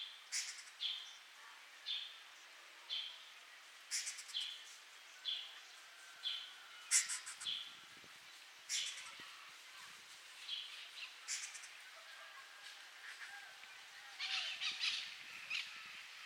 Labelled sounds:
Band-backed Wren (Campylorhynchus zonatus)
- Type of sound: call